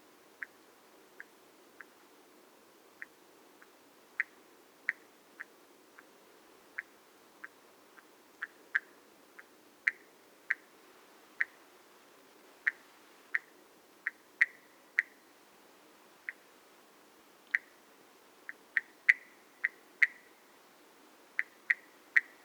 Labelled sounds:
European Nightjar (Caprimulgus europaeus)
- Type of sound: call